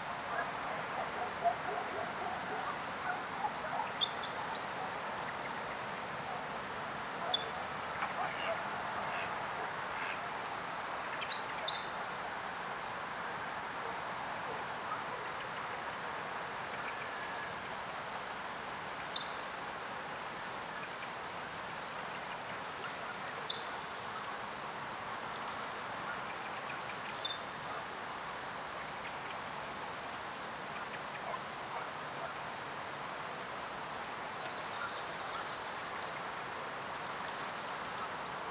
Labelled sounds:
Little Grebe (Tachybaptus ruficollis)
- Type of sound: call